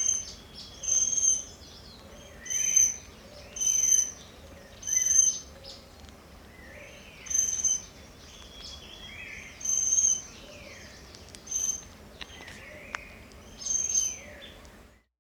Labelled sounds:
Rufous Sibia (Heterophasia capistrata)
- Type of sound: call